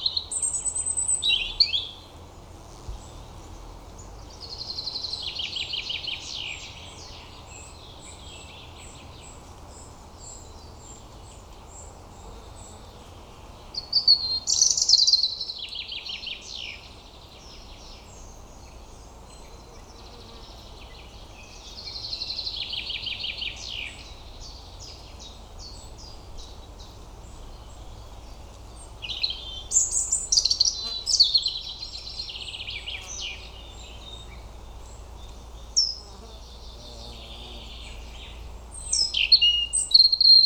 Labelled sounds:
European Robin (Erithacus rubecula)
- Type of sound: song